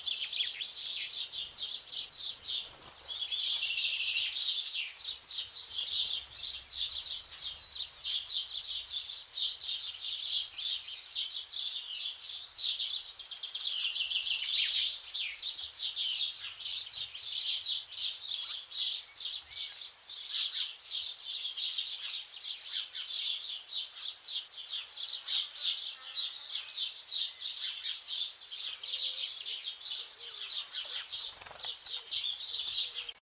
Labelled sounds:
House Sparrow (Passer domesticus)